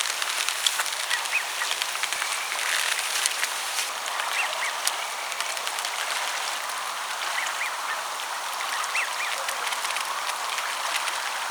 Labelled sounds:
American Wigeon (Mareca americana)
- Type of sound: call
- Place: Fort Collins, Larimer County, Colorado, United States
- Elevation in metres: 1500
- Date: 2018-02-17 17:30
- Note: Recording edited to filter, amplify and isolate calls of American Wigeon. A small flock of birds were actively feeding among a mixed species flock of diving ducks near the shore of a small lake (Portner Reservoir) in a suburban park